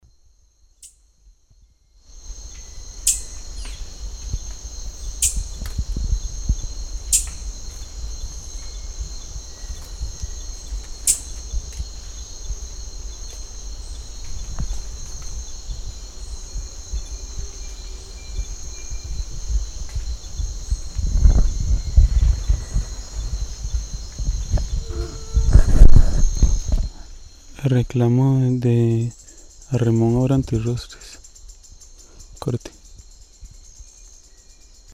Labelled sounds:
Orange-billed Sparrow (Arremon aurantiirostris)
- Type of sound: call
- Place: El Ceibo Station, Braulio Carrillo National Park, Costa Rica
- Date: 2009-06-12